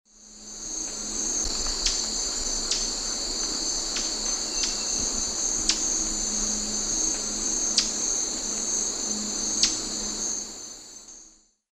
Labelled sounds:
Grey-breasted Sabrewing (Campylopterus largipennis)
- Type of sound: flight call
- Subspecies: aequatorialis
- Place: Napo: ‘Jatun Sacha Biological Station’ area, right bank of Río Napo, Ecuador
- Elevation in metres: 400